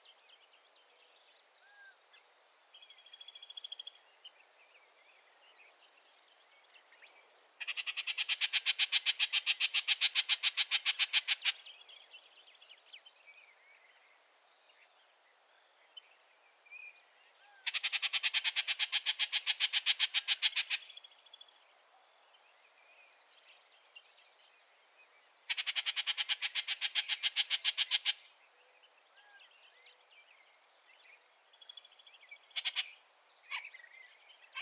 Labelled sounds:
Bullock's Oriole (Icterus bullockii)